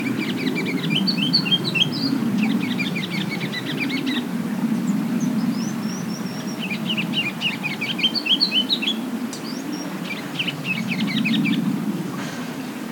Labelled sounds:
Ruby-crowned Kinglet (Corthylio calendula)
- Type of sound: song
- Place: Walnut Creek Park, San Dimas, Los Angeles County, California, United States
- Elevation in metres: 180
- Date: 2020-02-24 08:37
- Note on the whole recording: Recorded while the bird was foraging in a coast live oak in a canyon along a creek. Equipment: Sony PCM-M10 and a Sennheiser ME67